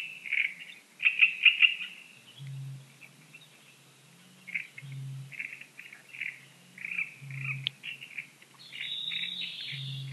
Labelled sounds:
Water Rail (Rallus aquaticus)
- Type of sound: song